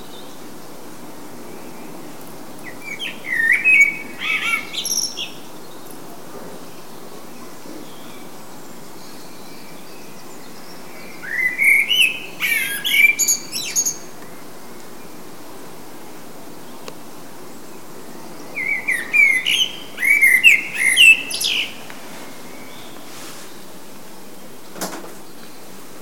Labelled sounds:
Common Blackbird (Turdus merula)
- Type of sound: song